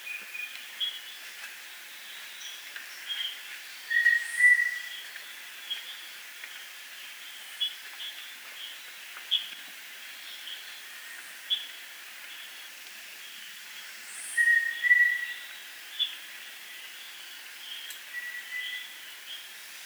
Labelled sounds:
Rufous-breasted Antthrush (Formicarius rufipectus)
- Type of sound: song